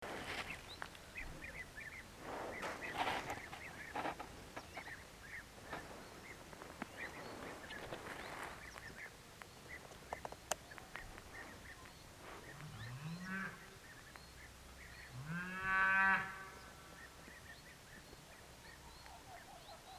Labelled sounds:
European Bee-eater (Merops apiaster)
- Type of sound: flight call, song
- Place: Büzeyir, Lerik, Ardabil Province, Azerbaijan
- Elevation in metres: 1500
- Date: 2019-04-13 08:00